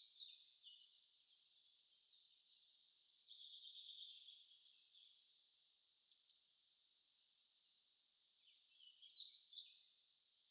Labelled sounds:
Common Firecrest (Regulus ignicapilla)
- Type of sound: call